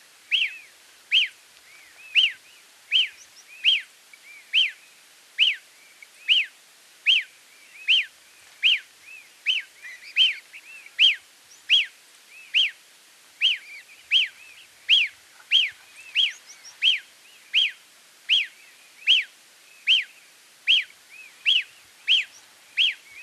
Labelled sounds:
Chilean Elaenia (Elaenia chilensis)